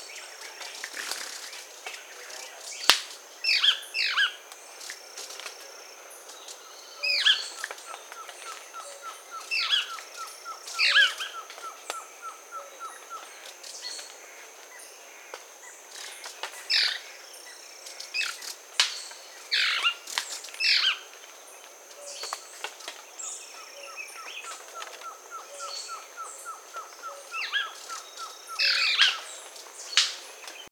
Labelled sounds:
White-bearded Manakin (Manacus manacus)
- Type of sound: lekking